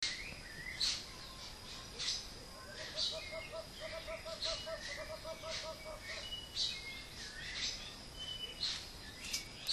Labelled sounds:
Whiskered Screech Owl (Megascops trichopsis)
- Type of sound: call
- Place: El Ocotal, Yuscarán, El Paraiso, Honduras
- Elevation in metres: 1100
- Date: 2014-06-22 05:00
- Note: The owl was calling from the same pine where I heard it a month ago (XC 178728) but this time in the morning instead of the evening. When it got light enough, I scanned the pine with my binoculars but did not see the bird